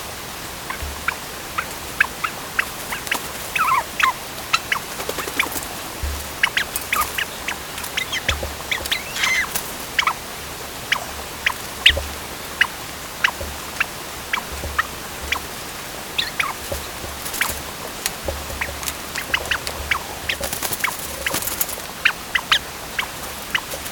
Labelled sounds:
Siberian Jay (Perisoreus infaustus)
- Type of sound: call